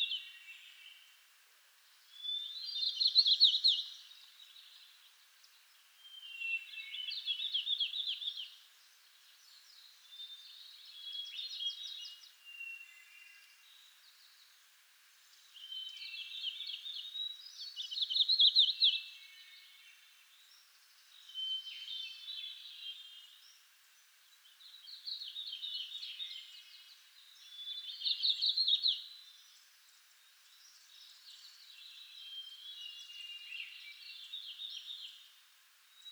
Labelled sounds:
Painted Whitestart (Myioborus pictus)
- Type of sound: duet